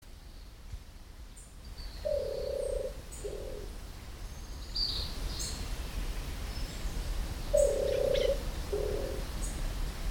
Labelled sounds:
White-crowned Pigeon (Patagioenas leucocephala)
- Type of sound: call
- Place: Puerto Plata, Dominican Republic
- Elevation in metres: 60
- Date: 2015-01-22 08:00